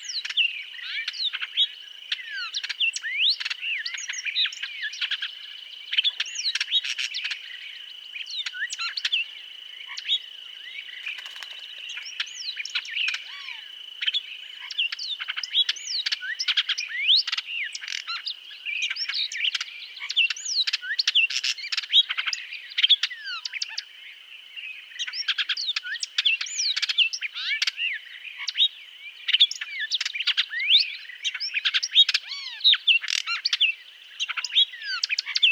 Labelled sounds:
Hooded Oriole (Icterus cucullatus)
- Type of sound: dawn song